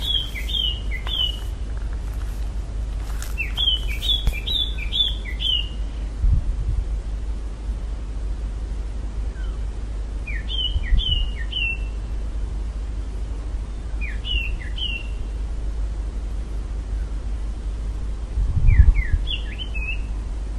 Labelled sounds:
Common Iora (Aegithina tiphia)
- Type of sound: song
- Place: Sg Buloh Wetland Reserve, Singapore
- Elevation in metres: 10
- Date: 2021-08-12 9:35